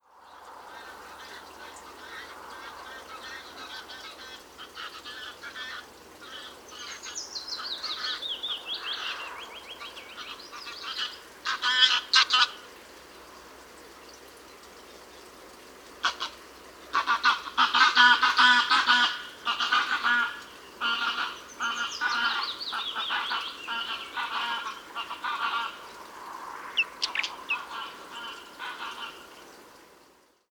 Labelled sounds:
Greylag Goose (Anser anser)
- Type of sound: call, flight call
- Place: Reipå, Meløy, Nordland, Norway
- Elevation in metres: 10
- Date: 2021-06-07 21:00